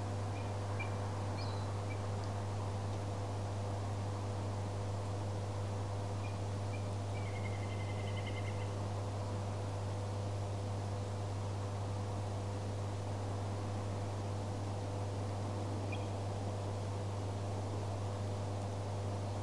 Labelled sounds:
Little Grebe (Tachybaptus ruficollis)
- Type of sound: nocturnal flight call